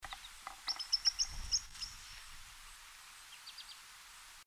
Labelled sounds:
Solitary Sandpiper (Tringa solitaria)
- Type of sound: alarm call
- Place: Bald Mountain Park, South RA, Oakland County, MI, United States
- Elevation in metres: 280
- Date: 2016-07-22 20:15
- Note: Bird flying away from me Editing: High-pass filter, cutoff frequency 1kHz, some amplification. Equipment: Olympus WS-822 digital recorder with Audio-technica ATR 6550 shotgun